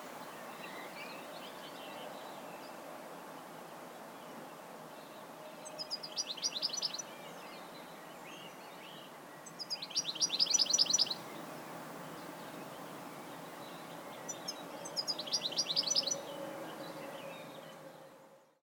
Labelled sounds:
European Goldfinch (Carduelis carduelis)
- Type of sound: song